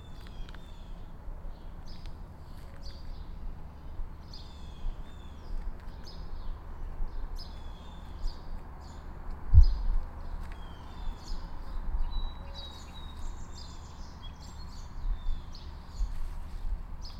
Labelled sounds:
Song Sparrow (Melospiza melodia)
- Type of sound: song